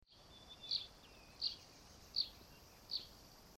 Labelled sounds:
Black-throated Prinia (Prinia atrogularis)
- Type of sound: call
- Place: Yuksom, West Sikkim, Sikkim, India
- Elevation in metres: 1600
- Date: 2016-05-11 09:30